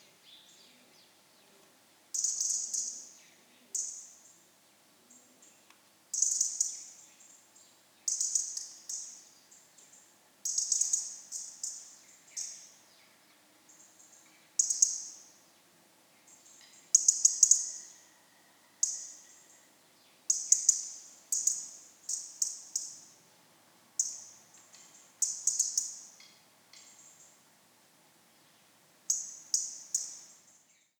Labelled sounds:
European Robin (Erithacus rubecula)
- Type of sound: call